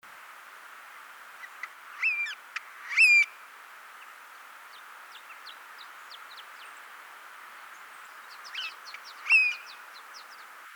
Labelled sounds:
Ground Woodpecker (Geocolaptes olivaceus)
- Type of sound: song
- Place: Porter Rd, S of Roo Els, Overberg District Municipality, Western Cape, South Africa
- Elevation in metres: 10
- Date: 2019-11-21 06:40